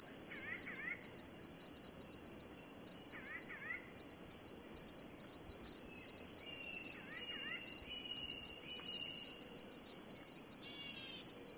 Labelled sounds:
Yellow-browed Camaroptera (Camaroptera superciliaris)
- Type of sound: call
- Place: Parc National du Banco, Ivory Coast
- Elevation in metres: 30
- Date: 2016-02-19 09:00